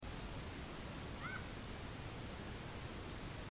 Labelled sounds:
Rufous-bellied Thrush (Turdus rufiventris)
- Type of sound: call
- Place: PARNA da Lagoa do Peixe, Tavares, Rio Grande do Sul, Brazil
- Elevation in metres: 0
- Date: 2011-09-21 08:00